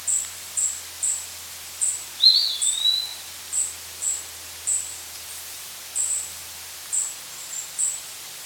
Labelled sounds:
Eastern Wood Pewee (Contopus virens)
- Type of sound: song
- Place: Morningtide Open Space, Marrowstone, Jefferson County, Washington, United States
- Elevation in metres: 40
- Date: 2021-08-01 08:30
- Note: Out of range vagrant; 2nd record for Washington state